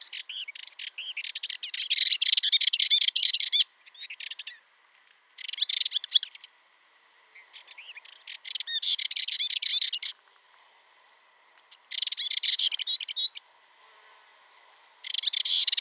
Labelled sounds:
Dartford Warbler (Curruca undata)
- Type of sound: song
- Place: Rogliano, Haute-Corse, Corse, France
- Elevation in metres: 0
- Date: 2019-04-13 07:00